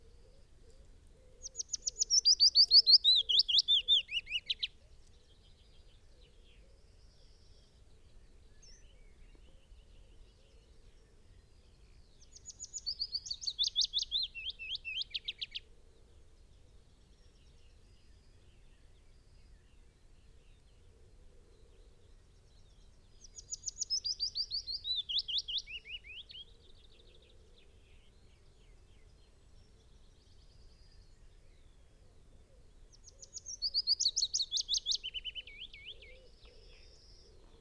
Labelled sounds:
Willow Warbler (Phylloscopus trochilus)
- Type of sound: song
- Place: Ryedale District (near West Lutton), North Yorkshire, England, United Kingdom
- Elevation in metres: 90
- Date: 2015-06-16 08:14